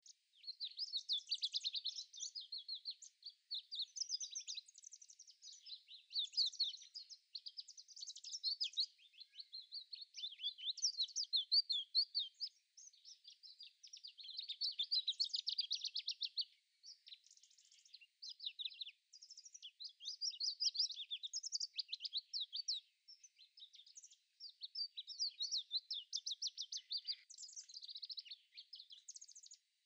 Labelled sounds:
Pallas's Leaf Warbler (Phylloscopus proregulus)
- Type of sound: song
- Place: Shanghai, Shanghai Shi, Haiwan Forest Park, China
- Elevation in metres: 0
- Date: 2019-03-17 14:30